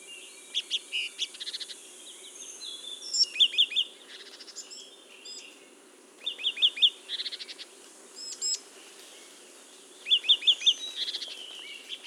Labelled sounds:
Yellow-cheeked Tit (Machlolophus spilonotus)